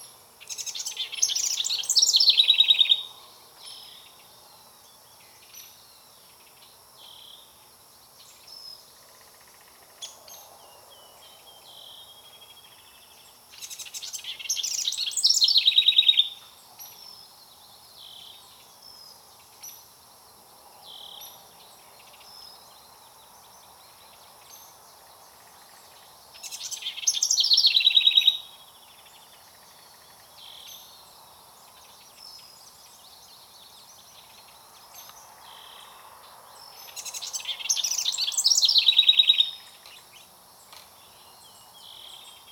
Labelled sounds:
House Wren (Troglodytes aedon)
- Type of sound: song